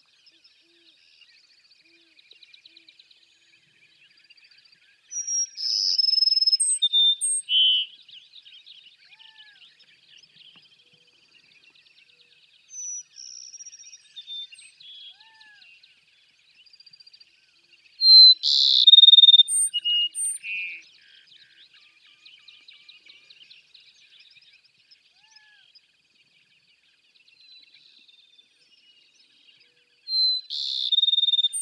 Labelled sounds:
Cassin's Sparrow (Peucaea cassinii)
- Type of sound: dawn song